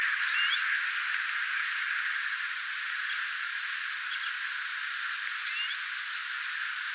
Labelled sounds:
Common Redpoll (Acanthis flammea)
- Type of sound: call
- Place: Otonabee-South Monaghan (near Bewdley), Peterborough County, Ontario, Canada
- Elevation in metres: 220
- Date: 2015-01-03 11:30
- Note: Birds flew out of overgrown field into neighbouring roadside trees